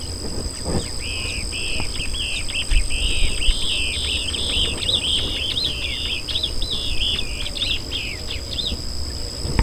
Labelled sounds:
Yellow-bellied Elaenia (Elaenia flavogaster)
- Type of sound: duet, song
- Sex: male
- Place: Goiânia, Goiânia, State of Goiás, Brazil
- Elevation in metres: 800
- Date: 2022-05-17 08:00
- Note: Área de brejo ao lado de pastagem de gado - Grande incidência de vegetação aquática -- Formação de grande brejo com muita pixirica ( Arbusto apinhado de frutinhas )